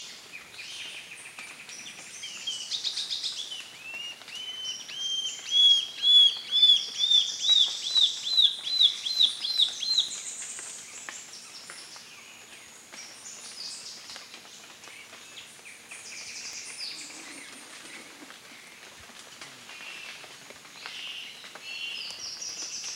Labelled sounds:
Grey Antwren (Myrmotherula menetriesii)
- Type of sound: call, song
- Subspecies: cinereiventris
- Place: km 88 area, Bolivar, Venezuela
- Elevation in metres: 100
- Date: 2002-07-25 08:00
- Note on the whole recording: ID certainty 100%. (Archiv. tape 152 side B track 14 seq. A)